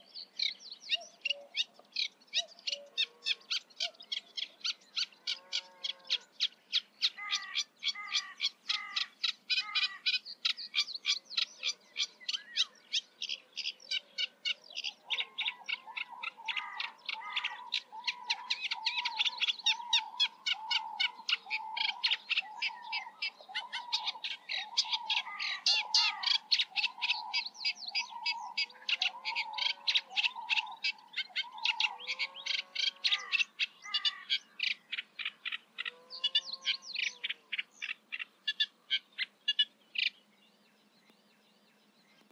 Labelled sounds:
Eurasian Reed Warbler (Acrocephalus scirpaceus)
- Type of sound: song